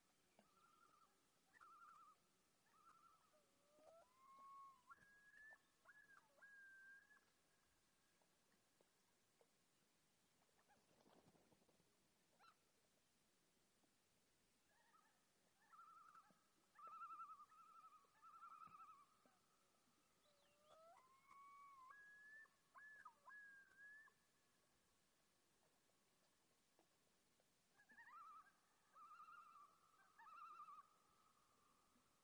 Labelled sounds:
Common Loon (Gavia immer)